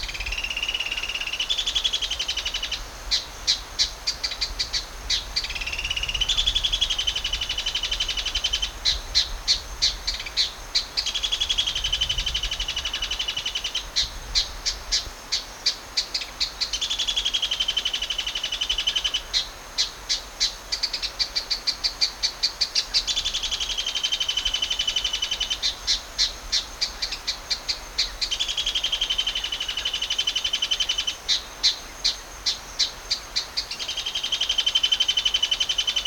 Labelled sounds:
Trilling Gnatwren (Ramphocaenus melanurus)